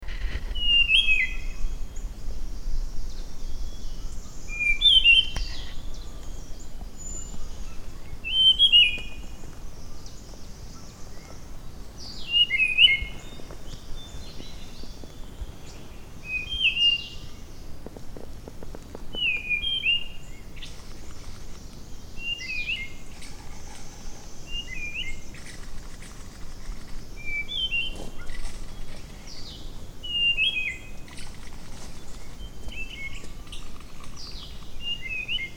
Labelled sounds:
Blue-fronted Robin (Cinclidium frontale)
- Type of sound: song
- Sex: male
- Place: Eaglenest Wildlife Sanctuary, Arunachal Pradesh, India
- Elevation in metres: 1800
- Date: 2012-04-27 06:00
- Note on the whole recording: In response to playback - came very close, kept very close to ground or on ground